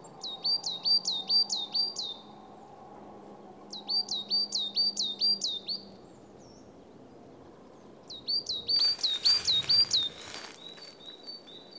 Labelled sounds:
Coal Tit (Periparus ater)
- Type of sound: song